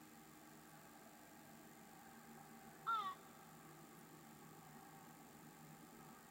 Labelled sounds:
Eurasian Bittern (Botaurus stellaris)
- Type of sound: flight call, nocturnal flight call
- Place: Lelystad, Flevoland, Netherlands
- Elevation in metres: 0
- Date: 2018-10-10 22:00